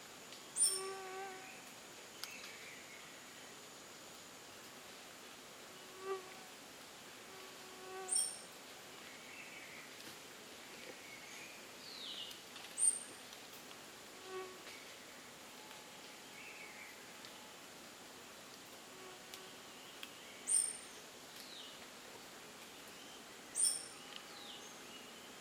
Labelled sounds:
Blacksmith Thrush (Turdus subalaris)
- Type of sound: call